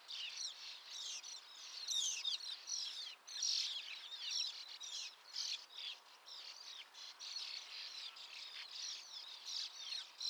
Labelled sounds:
Sand Martin (Riparia riparia)